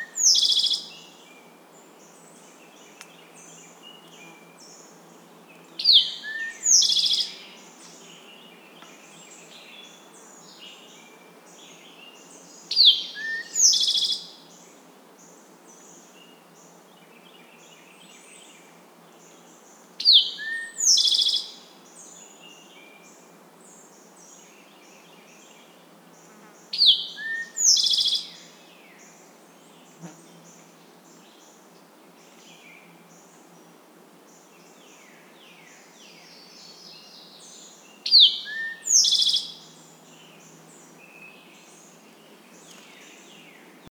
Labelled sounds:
Eastern Towhee (Pipilo erythrophthalmus)
- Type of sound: song